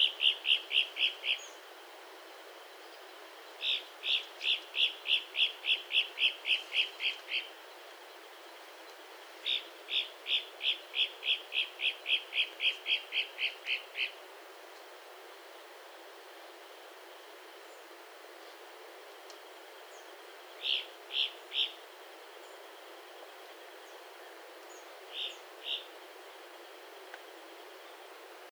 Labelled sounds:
Black-billed Scythebill (Campylorhamphus falcularius)